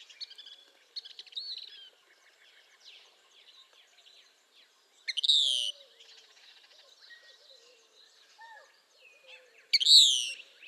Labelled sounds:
Thick-billed Kingbird (Tyrannus crassirostris)
- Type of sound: call